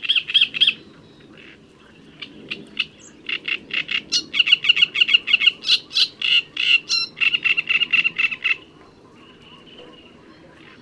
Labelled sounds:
Great Reed Warbler (Acrocephalus arundinaceus)
- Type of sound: song